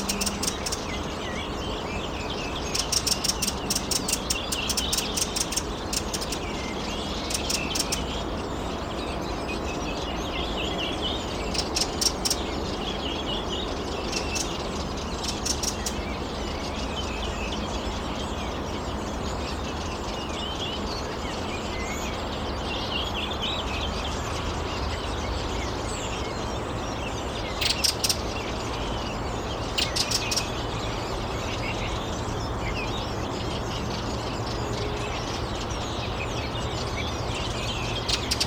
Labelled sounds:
Redwing (Turdus iliacus)
- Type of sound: alarm call